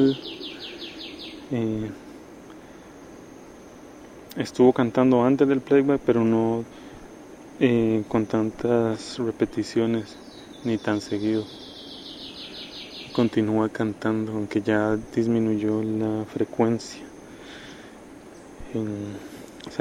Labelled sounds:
Buff-rumped Warbler (Myiothlypis fulvicauda)